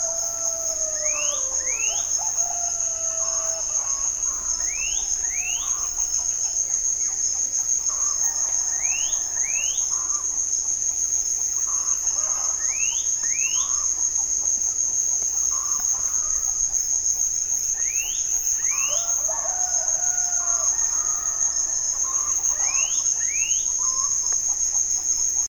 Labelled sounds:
Pale-blue Monarch (Hypothymis puella)
- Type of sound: call